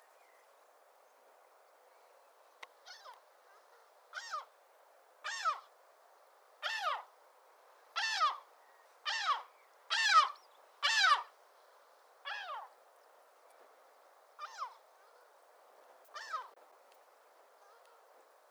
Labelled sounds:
Lesser Black-backed Gull (Larus fuscus)
- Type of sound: alarm call, flight call
- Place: Île de Penfret, France
- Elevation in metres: 10
- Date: 2023-05-22 16:00